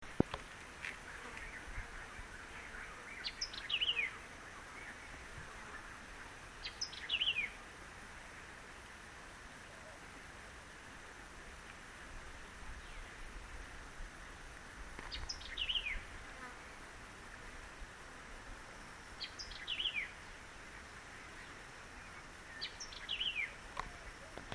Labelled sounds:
White-eyed Vireo (Vireo griseus)
- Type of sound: song
- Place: Rio Yeguare south of Zamorano campus, San Antonio de Oriente, Departamento de Francisco Morazán, Honduras
- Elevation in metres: 750
- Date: 2017-06-15 07:00